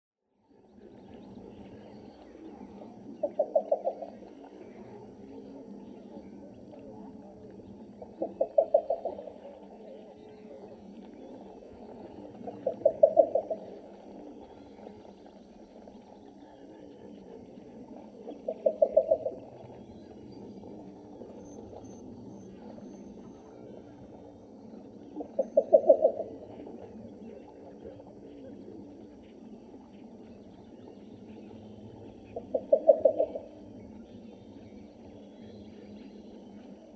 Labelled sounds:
Least Bittern (Ixobrychus exilis)
- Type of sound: song
- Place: Orlando Wetlands, Christmas, Orange County, Florida, United States
- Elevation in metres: 0
- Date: 2013-07-12 07:06